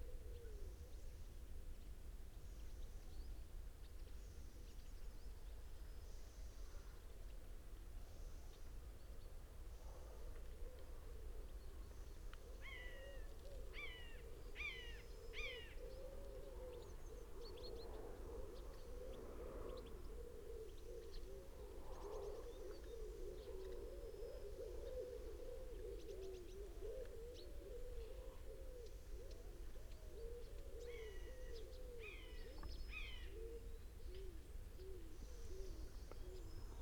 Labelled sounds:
Common Buzzard (Buteo buteo)
- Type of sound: call